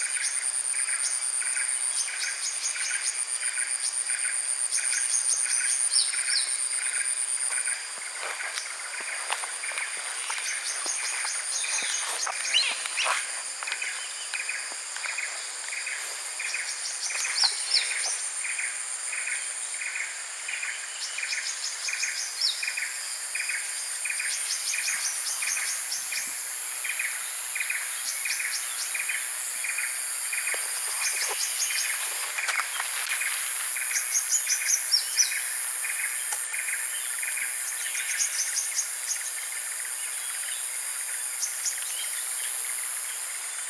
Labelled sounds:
Brown-throated Sunbird (Anthreptes malacensis)
- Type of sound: call